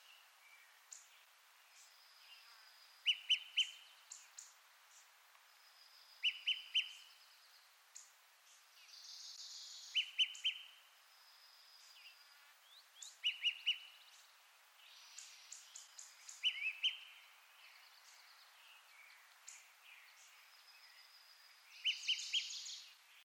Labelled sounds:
Olive-sided Flycatcher (Contopus cooperi)
- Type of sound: call